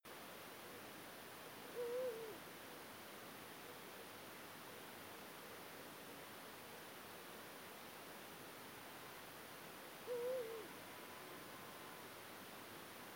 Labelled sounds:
Eurasian Eagle-Owl (Bubo bubo)
- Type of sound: song
- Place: Tierra de Trujillo (near La Aldea del Obispo), Cáceres, Extremadura, Spain
- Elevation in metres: 400
- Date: 2019-01-10 1:37